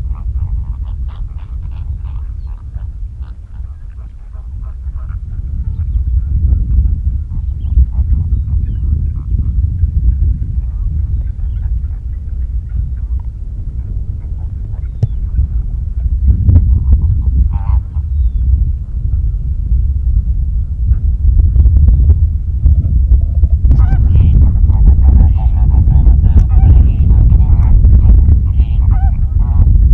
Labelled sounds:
Greater Flamingo (Phoenicopterus roseus)
- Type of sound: call